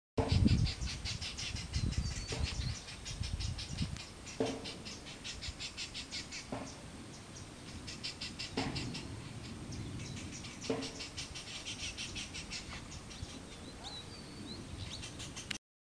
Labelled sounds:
Rufous-backed Wren (Campylorhynchus capistratus)
- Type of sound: call
- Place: Estación Biológica Apancuca, Chinandega, Nicaragua
- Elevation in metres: 10
- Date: 2010-09-28 14:50